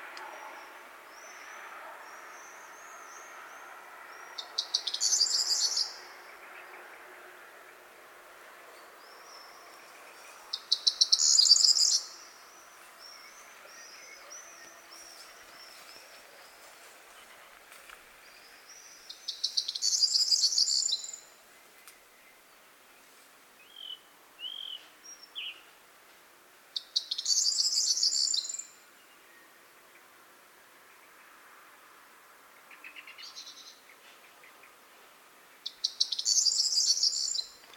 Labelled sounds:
Corn Bunting (Emberiza calandra)
- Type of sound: song